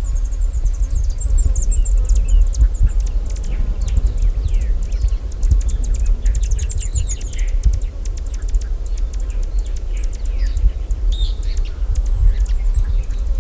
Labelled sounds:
Short-tailed Woodstar (Myrmia micrura)
- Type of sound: flight call, song
- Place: Guayas: 3 km E Pacoa Beach, Ecuador
- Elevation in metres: 10
- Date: 2003-12-01 07:40